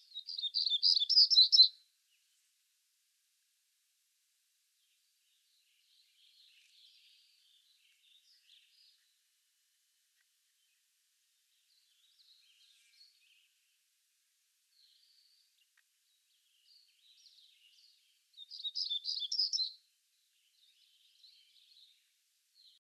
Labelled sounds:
Black-throated Grey Warbler (Setophaga nigrescens)
- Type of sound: song